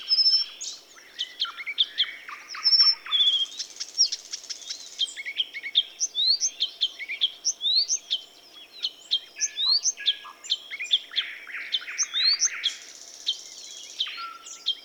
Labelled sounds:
Blyth's Reed Warbler (Acrocephalus dumetorum)